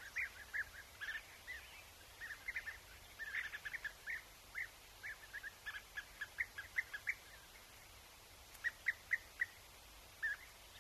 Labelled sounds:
European Bee-eater (Merops apiaster)